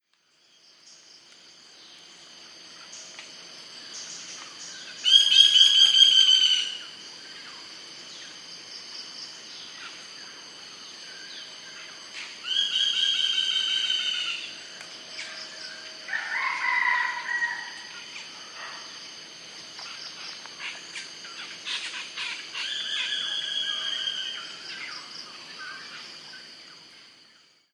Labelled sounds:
Rufous Woodpecker (Micropternus brachyurus)
- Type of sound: song
- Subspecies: badius
- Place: Pulau Ubin, Singapore
- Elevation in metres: 0
- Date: 2019-08-04 08:30